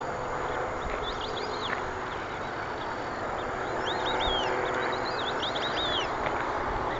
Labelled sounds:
White-faced Whistling Duck (Dendrocygna viduata)
- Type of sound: flight call
- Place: 16 km w Barquisimeto, Venezuela
- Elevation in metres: 650
- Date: 2011-03-18
- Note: The northernmost record voice for this ducks species